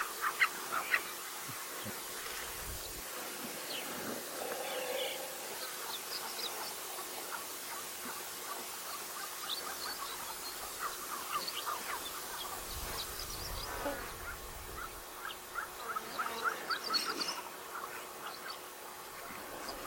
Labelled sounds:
Tibetan Snowcock (Tetraogallus tibetanus)